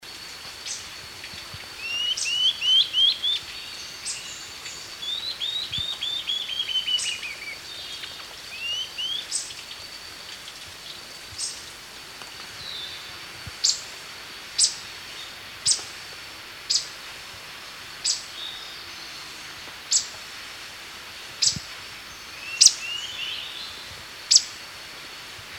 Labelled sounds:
White-cheeked Antbird (Gymnopithys leucaspis)
- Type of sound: duet
- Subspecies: castaneus
- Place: Napo: Napo Galeras, Ecuador
- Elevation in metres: 1175
- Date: 2005-04-01 07:35